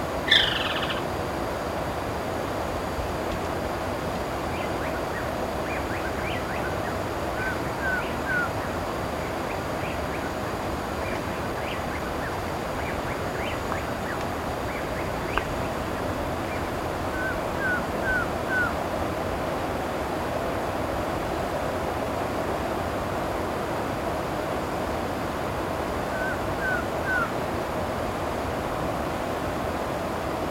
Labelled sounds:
Masked Trogon (Trogon personatus)